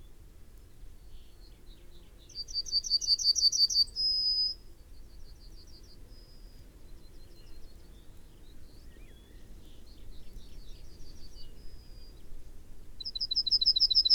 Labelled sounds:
Yellowhammer (Emberiza citrinella)
- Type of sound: song